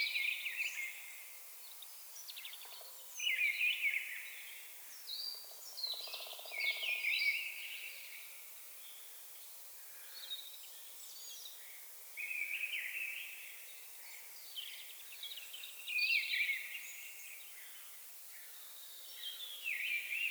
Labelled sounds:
Mistle Thrush (Turdus viscivorus)
- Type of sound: song